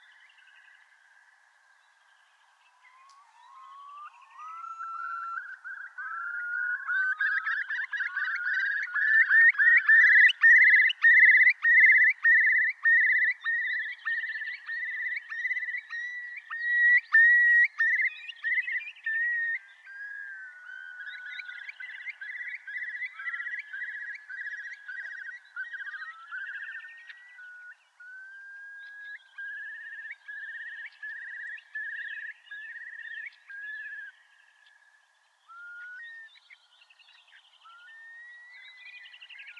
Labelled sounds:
Eurasian Curlew (Numenius arquata)